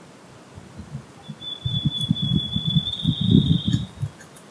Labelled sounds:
Field Sparrow (Spizella pusilla)
- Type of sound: song
- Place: Belmont (near Lakefield), Jackson County, Minnesota, United States
- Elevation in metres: 420
- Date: 2015-04-19 09:30
- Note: Habitat: woodland prairie near creek and river. Behaviour: sitting on the end of a branch Plumage: indistinct; distance was too far (as well as the grey/brown tree background) to make out any details other than a tan color to the plumage (only later was it identified as a field sparrow). Weather conditions: overcast, winds minimal. It looked like it was going to rain, but it missed the area, moving south. The recording was made with an iPhone at the edge of the woods, with about 70-100m of tall grass prairie between the phone and the sparrow. The sparrow was in another section of trees which divided two open fields, about 5-7m up in a tree at the end of a branch (not the highest branch in the tree, but the branch that went out the furthest over the field). The recording was modified in the following ways (using Audacity): * volume was normalized * background noise was reduced